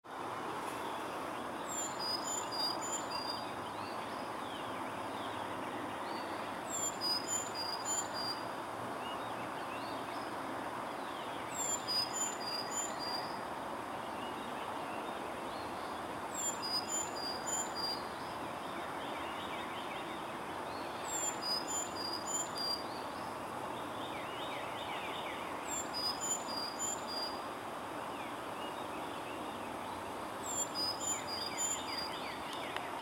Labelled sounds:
Carolina Chickadee (Poecile carolinensis)
- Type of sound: song
- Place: Grapevine, Tarrant County, Texas, United States
- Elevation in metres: 170
- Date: 2015-04-21 06:00
- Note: before dawn at the pond behind the Hilton Hotel in Grapevine. Eastern Phoebe clearly heard in the background. what is the other bird singing in this recording? thanks to the forum the mystery bird was identified as carolina chickadee